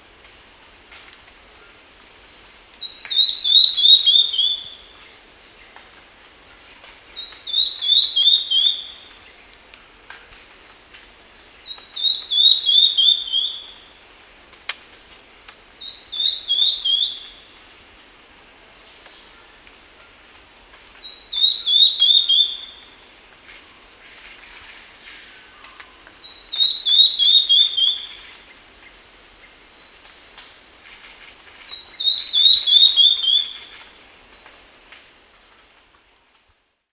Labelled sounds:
Dusky Leaftosser (Sclerurus obscurior)
- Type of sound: song